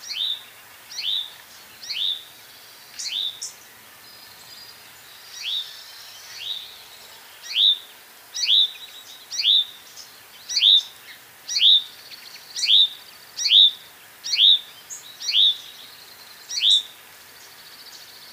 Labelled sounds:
Hutton's Vireo (Vireo huttoni)
- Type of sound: song